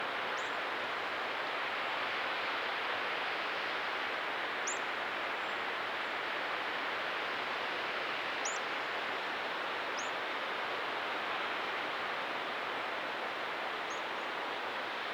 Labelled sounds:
European Rock Pipit (Anthus petrosus)
- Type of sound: flight call
- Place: Île-de-Sein, Finistère, Bretagne, France
- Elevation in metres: 0
- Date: 2019-10-07 09:00